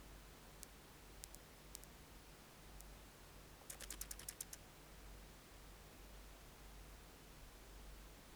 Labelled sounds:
Reissinger's Grasshopper (Chorthippus reissingeri)
- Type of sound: calling song
- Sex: male
- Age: adult
- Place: (Extremadura - Cáceres); Collado del Pozo de la Nieve, 2016-06-26 loc 3, Spain
- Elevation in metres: 1318
- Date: 2016-07-28 19:48
- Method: studio recording